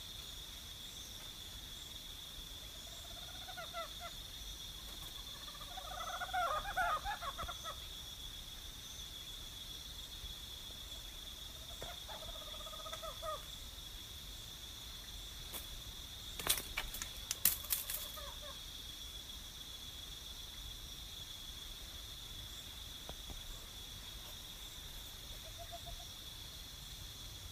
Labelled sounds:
Tropical Screech Owl (Megascops choliba)